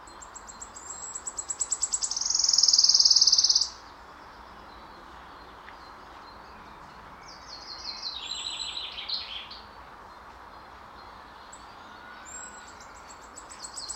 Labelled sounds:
Wood Warbler (Phylloscopus sibilatrix)
- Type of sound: song